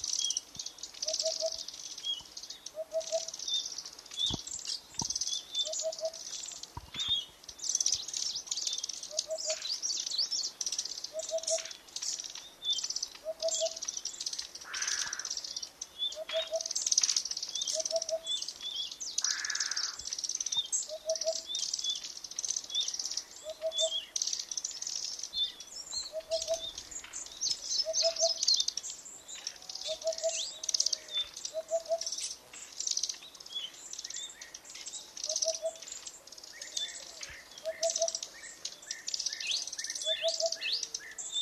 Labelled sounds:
Eurasian Hoopoe (Upupa epops)
- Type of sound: song